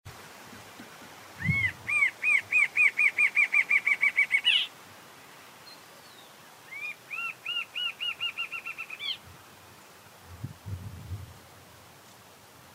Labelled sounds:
Rufous-winged Antshrike (Thamnophilus torquatus)
- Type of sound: song
- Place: Mirangaba, Bahia, Brazil
- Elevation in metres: 850
- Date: 2015-07-28 14:30